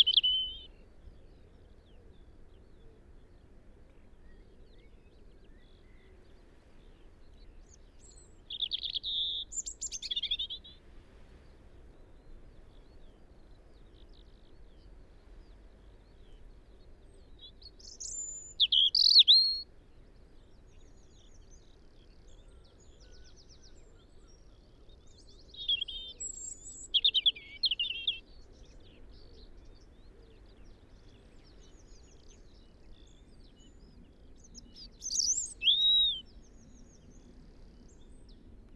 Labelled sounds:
European Robin (Erithacus rubecula)
- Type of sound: song